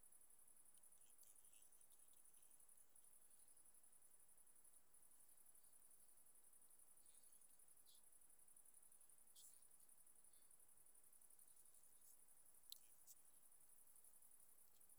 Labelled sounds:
Tessellana tessellata
- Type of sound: calling song
- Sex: male
- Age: adult
- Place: (Aragon – Huesca); Pedruel; road verge, 25VII2021 loc 1, Spain
- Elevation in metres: 635
- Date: 2021-07-25 23:30